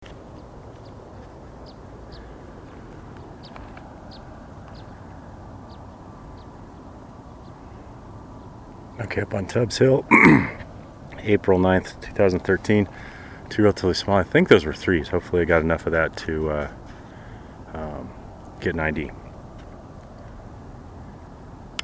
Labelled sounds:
Red Crossbill (Loxia curvirostra)
- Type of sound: call, flight call
- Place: Coeur d'Alene, Kootenai County, Idaho, United States
- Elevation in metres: 750
- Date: 2013-04-09 12:00
- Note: "Hemlock" (Type 3) Red Crossbill. Tubbs Hill Park in downtown Coeur d'Alene. Habitat: Mixed secondary growth Douglas Fir & Ponderosa Pine with native understory in older urban setting